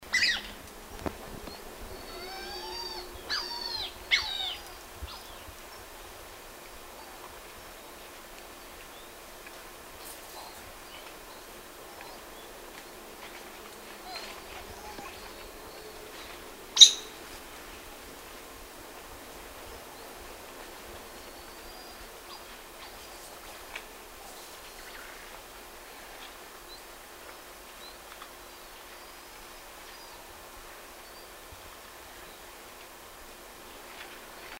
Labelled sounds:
Blood Pheasant (Ithaginis cruentus)
- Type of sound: call, song
- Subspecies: tibetanus
- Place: Rhododendron Garden, Thrumshingla, Bhutan
- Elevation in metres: 3700
- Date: 2012-11-16 14:00
- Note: Several birds responding to playback. At least two groups hiding in the Rhododendrons. A group of about 20 finally crossed the path in front of us on the way back up to the pass